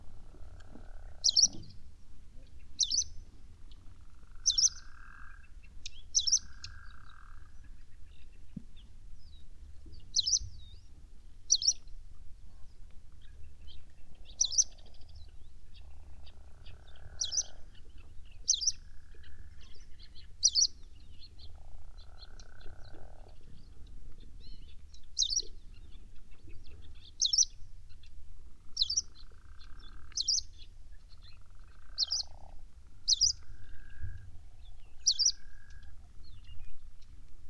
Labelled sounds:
Hume's Leaf Warbler (Phylloscopus humei)
- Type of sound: call
- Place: Lamaiin Hiid, Saixan-Ovoo, Dundgovi, Mongolia
- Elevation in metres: 1300
- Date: 2023-05-29 05:17